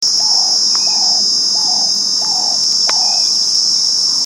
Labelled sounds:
Ring-necked Dove (Streptopelia capicola)
- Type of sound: call
- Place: Benfontijn Gamereserve, Lejweleputswa, Free State, South Africa
- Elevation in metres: 1200
- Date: 2013-01-12